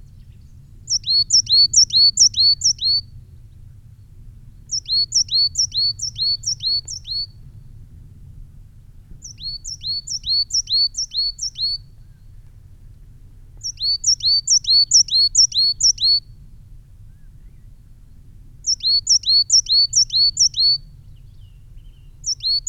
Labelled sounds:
Coal Tit (Periparus ater)
- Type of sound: song